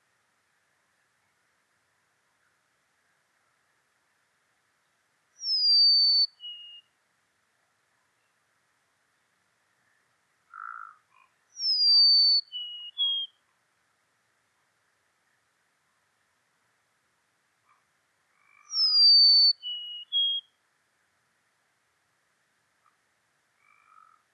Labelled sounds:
Golden-crowned Sparrow (Zonotrichia atricapilla)
- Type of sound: song